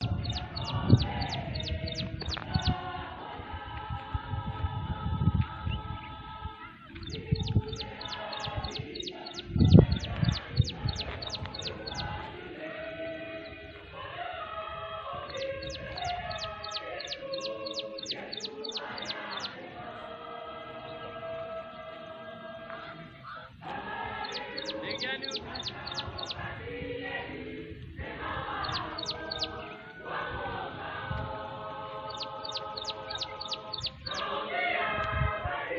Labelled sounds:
Red-fronted Prinia (Prinia rufifrons)
- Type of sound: song
- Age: adult
- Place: Nyumba ya mungu dam, Mwanga, Kilimanjaro Region, Tanzania
- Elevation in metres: 700
- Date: 2020-10-17 15:01
- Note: bird singing on top of a small tree,music heard in the background